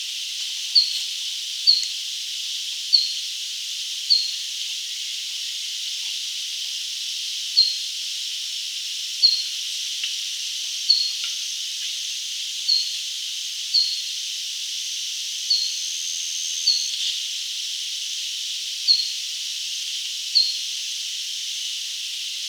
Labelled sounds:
Little Pied Flycatcher (Ficedula westermanni)
- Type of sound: call
- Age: adult
- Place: Soraipung, Dehing Patkai Wildlife Sanctuary, Assam, India
- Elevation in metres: 170
- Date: 2024-02-10 11:30